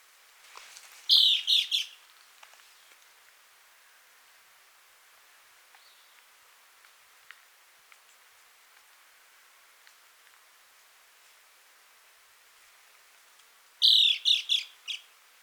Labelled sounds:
Caribbean Elaenia (Elaenia martinica)
- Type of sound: call
- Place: Bosque Estatal De Guánica, Puerto Rico
- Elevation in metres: 160
- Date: 2016-11-10 09:00